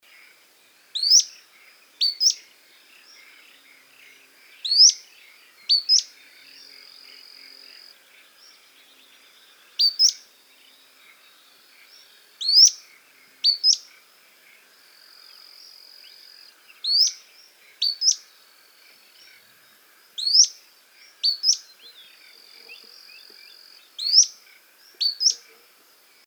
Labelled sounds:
Grey-bellied Spinetail (Synallaxis cinerascens)
- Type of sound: song
- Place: Santa Catarina; near Urubici, Brazil
- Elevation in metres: 915
- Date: 2002-11-28 18:31